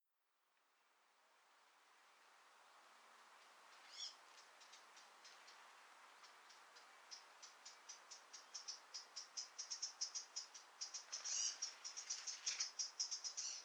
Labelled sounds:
Eurasian Blackcap (Sylvia atricapilla)
- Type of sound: alarm call
- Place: Arnhem, Arnhem, Gelderland, Netherlands
- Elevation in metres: 10
- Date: 2017-10-07 09:31